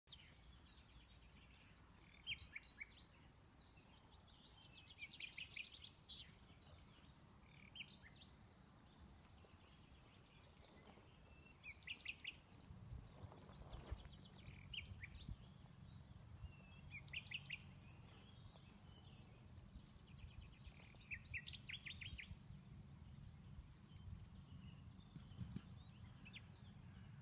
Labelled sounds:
Common Nightingale (Luscinia megarhynchos)
- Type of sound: song
- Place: Taizé, Saône-et-Loire, Bourgogne Franche-Comté, France
- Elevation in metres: 240
- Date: 2017-05-07 16:23
- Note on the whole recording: nightingale I am uploading several tracks all taken in the week 7-14 May 2017. I assume the bird(s) featured are the same individuals defending their territory. There were other nightingales in other trees in the same location. I recorded this on an iPad and subsequently extracted the sound using free software. I did not change the recording in any way. The bird was in trees on the edge of an escarpment, as far as I could tell in the middle of the canopy, although I did not see it. I was about 4m away. This was my first attempt, with wind noise evident